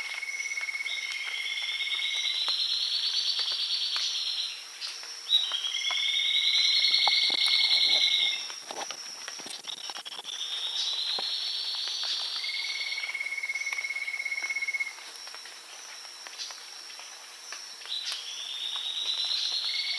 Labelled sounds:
Trilling Gnatwren (Ramphocaenus melanurus)